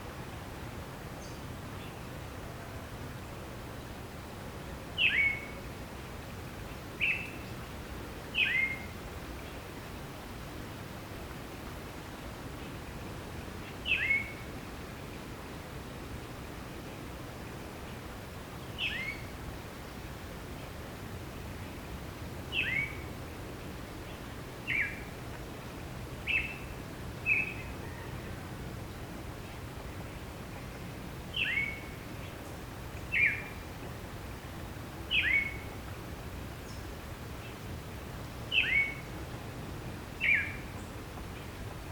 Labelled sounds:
Red-legged Thrush (Turdus plumbeus)
- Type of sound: song